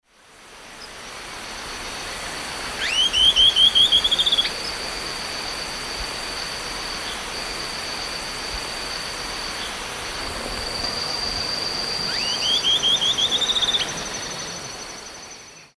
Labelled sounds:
Slaty Becard (Pachyramphus spodiurus)
- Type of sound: song
- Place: Loja: 3 km S of Pindal, Ecuador
- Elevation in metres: 1150